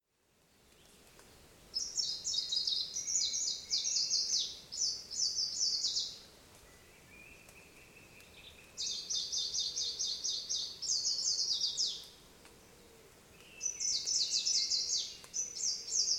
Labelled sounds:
Greenish Warbler (Phylloscopus trochiloides)
- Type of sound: song
- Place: Karlsvik, Obbola, Västerbottens län, Sweden
- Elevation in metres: 0
- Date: 2020-07-09 21:00